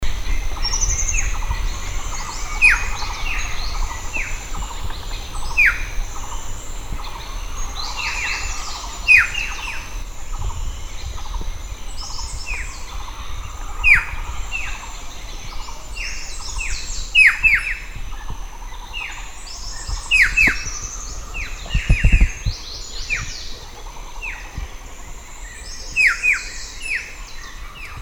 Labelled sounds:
Rufous-vented Laughingthrush (Pterorhinus gularis)
- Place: Panbang Town, Zhemgang District, Bhutan
- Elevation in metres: 160
- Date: 2019-02-15 07:00
- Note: Very shy but have been lucky to see the species in full view